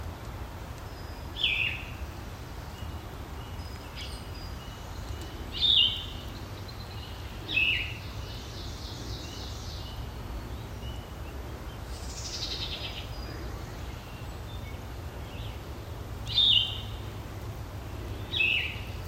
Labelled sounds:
Yellow-throated Vireo (Vireo flavifrons)
- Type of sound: alarm call, song
- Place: Geprags, Hinesburg, Chittenden County, Vermont, United States
- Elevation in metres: 130
- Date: 2021-05-12 10:02